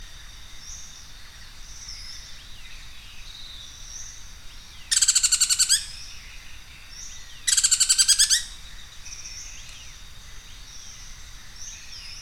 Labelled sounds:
Sepia-capped Flycatcher (Leptopogon amaurocephalus)
- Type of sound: song
- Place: Boa Nova humid area, Bahia, Brazil
- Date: 2004-02-05 08:15
- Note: ID certainty 100%. (Archiv. tape 307 side B track 33 seq. C)